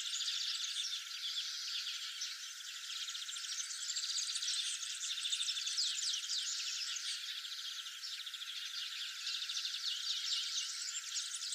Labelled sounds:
European Serin (Serinus serinus)
- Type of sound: song